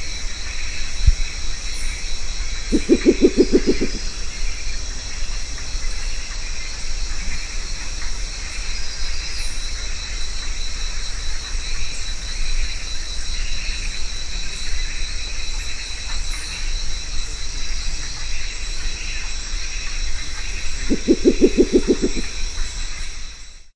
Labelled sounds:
Spectacled Owl (Pulsatrix perspicillata)
- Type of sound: song